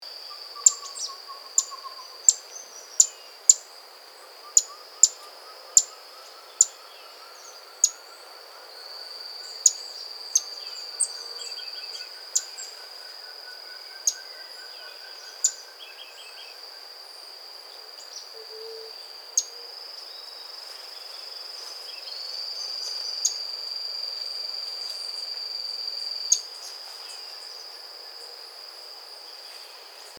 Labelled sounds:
Tropical Parula (Setophaga pitiayumi)
- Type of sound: call
- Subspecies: pacifica
- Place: Buenaventura Reserve, El Oro, Ecuador
- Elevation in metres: 1000
- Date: 2007-12-31 08:00